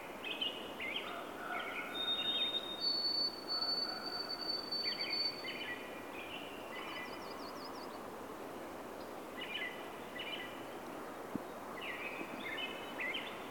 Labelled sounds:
White-throated Sparrow (Zonotrichia albicollis)
- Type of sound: song